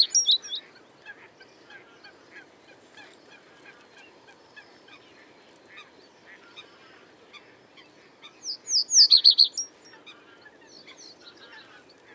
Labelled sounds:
Common Reed Bunting (Emberiza schoeniclus)
- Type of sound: song